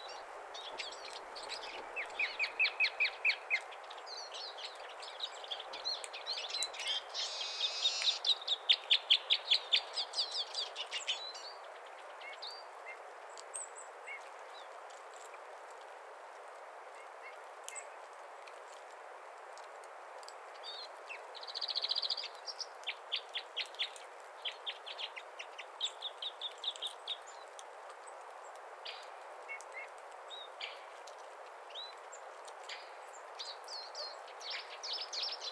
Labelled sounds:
Two-barred Crossbill (Loxia leucoptera)
- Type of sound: song